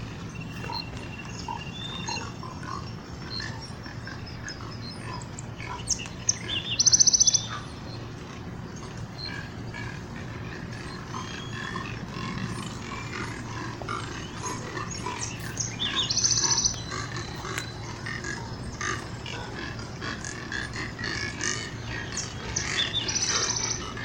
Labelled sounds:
Neotropic Cormorant (Nannopterum brasilianum)
- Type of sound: song